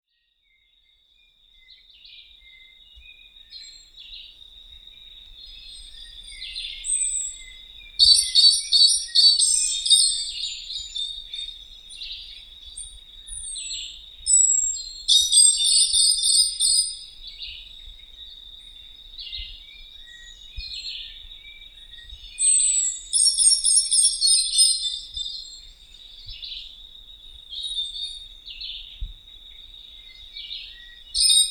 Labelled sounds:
Blacksmith Thrush (Turdus subalaris)
- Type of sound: song
- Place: Campo Belo do Sul - Santa Catarina State, Brazil
- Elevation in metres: 1017
- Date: 2011-12-10 09:35